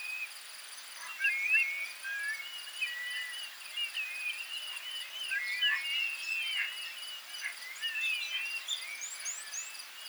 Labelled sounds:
Grey Plover (Pluvialis squatarola)
- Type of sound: call